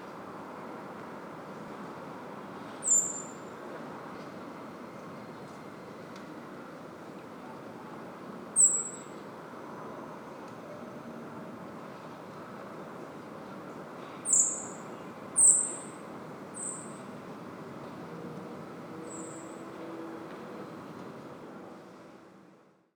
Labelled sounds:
Pale Thrush (Turdus pallidus)
- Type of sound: call